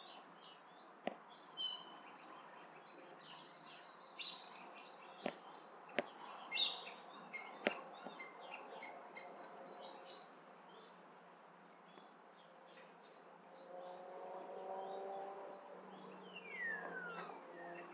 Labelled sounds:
Common Starling (Sturnus vulgaris)
- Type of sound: song